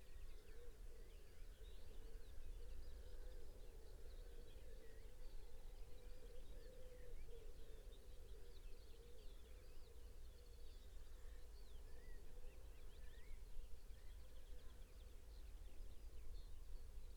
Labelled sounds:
Yellowhammer (Emberiza citrinella)
- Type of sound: song